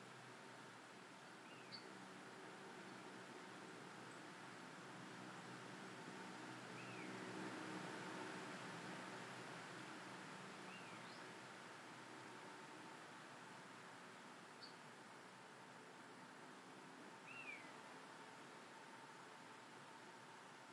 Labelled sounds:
Common Buzzard (Buteo buteo)
- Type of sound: flight call